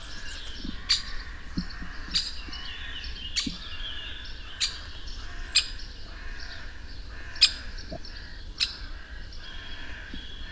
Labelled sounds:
Great Spotted Woodpecker (Dendrocopos major)
- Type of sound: call
- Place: Ordizan, Hautes-Pyrénées, Languedoc-Roussillon Midi-Pyrénées, France
- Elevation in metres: 500
- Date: 2016-07-01 08:30
- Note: Recorded with Tascam DR05 and amplified parabole Wildtronics, mono model - Normalized with Audacity - 65 - ORDIZAN, Martimèse - 01/07/2016 8h34 AM